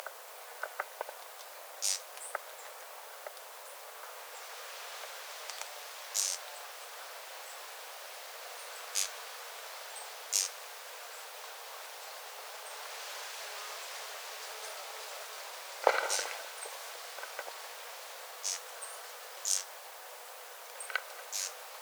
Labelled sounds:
Amethyst-throated Sunangel (Heliangelus amethysticollis)
- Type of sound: flight call
- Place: Cresta San Lorenzo, Amazonas, Peru
- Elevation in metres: 3100
- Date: 2023-10-31 10:30